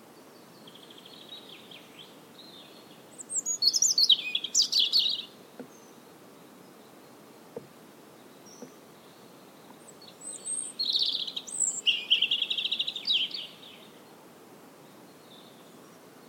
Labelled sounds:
European Robin (Erithacus rubecula)
- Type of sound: song